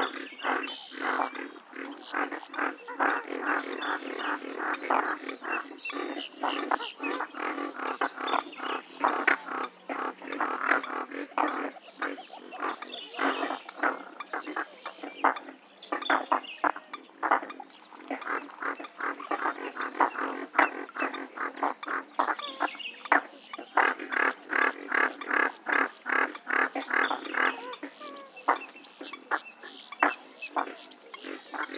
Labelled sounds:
Purple Gallinule (Porphyrio martinica)